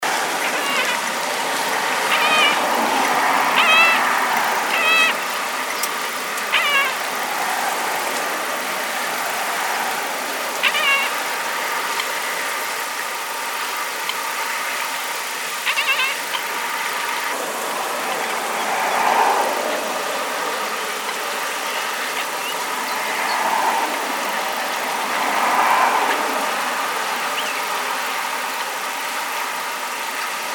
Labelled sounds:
Hawaiian Coot (Fulica alai)
- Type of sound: call
- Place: Kahuku, Honolulu County, Hawaii, United States
- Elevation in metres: 0
- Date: 2015-04-02 15:30
- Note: Vocalizations during interactions among 5 birds in roadside shrimp ponds